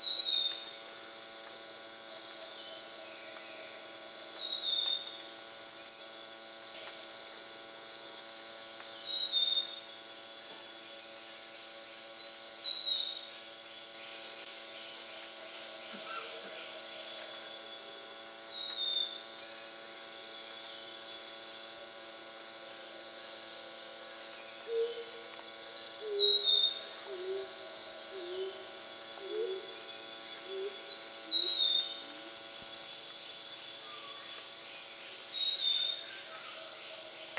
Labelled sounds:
Little Slaty Flycatcher (Ficedula basilanica)
- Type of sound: song